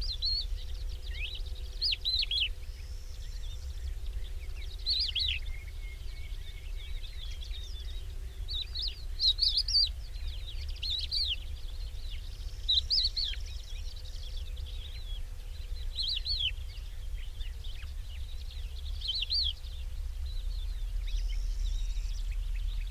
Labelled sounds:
Crested Lark (Galerida cristata)